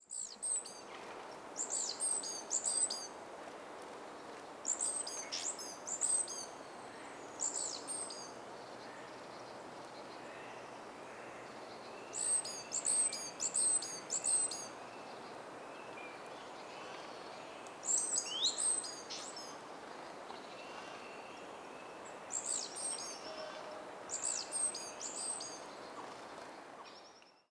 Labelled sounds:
Great Tit (Parus major)
- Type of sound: call
- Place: ROD Browarnik (near Tychy), Tychy, śląskie, Poland
- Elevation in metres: 260
- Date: 2021-02-18 09:25